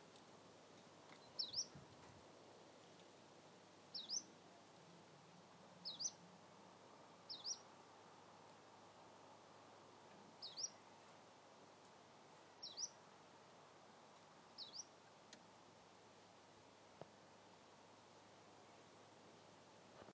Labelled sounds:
Hume's Leaf Warbler (Phylloscopus humei)
- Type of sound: call